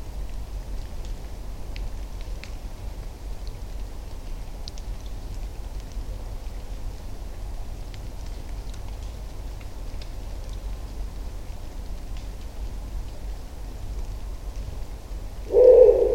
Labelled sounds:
Ural Owl (Strix uralensis)
- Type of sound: song